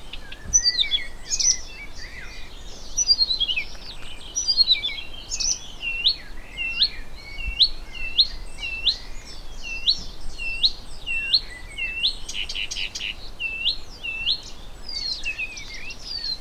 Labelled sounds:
Blyth's Reed Warbler (Acrocephalus dumetorum)
- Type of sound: song